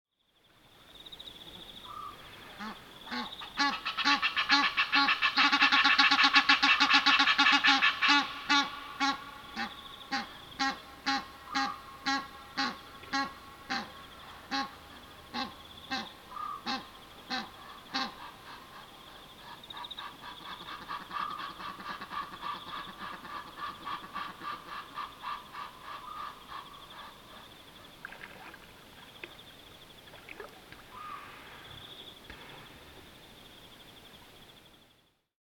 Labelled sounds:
Egyptian Goose (Alopochen aegyptiaca)
- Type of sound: call
- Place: Manyeleti Game Reserve, South Africa
- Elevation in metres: 360
- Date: 2023-08-31 03:30